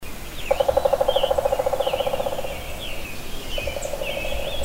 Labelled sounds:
Pileated Woodpecker (Dryocopus pileatus)
- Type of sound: drumming
- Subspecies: pileatus
- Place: Talladega National Forest, Munford, Alabama, United States
- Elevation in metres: 200
- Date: 2009-05-10